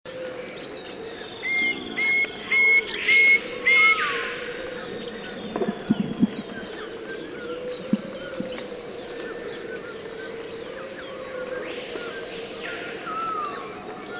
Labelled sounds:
Ringed Woodpecker (Celeus torquatus)
- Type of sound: song
- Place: Cristalino Jungle Lodge, MT, Brazil
- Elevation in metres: 260
- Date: 2003-12-03 05:31
- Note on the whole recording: from tower - terra firme forest